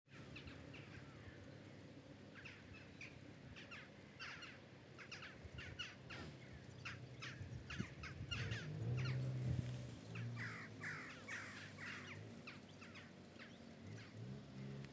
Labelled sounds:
Western Jackdaw (Coloeus monedula)
- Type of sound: flight call
- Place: San Giovanni in Fiore, Province of Cosenza, Calabria, Italy
- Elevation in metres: 950
- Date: 2023-01-02 14:07